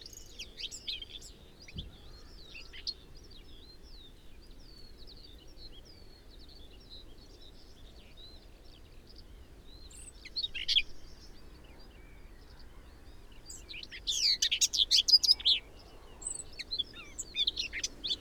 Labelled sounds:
Common Whitethroat (Curruca communis)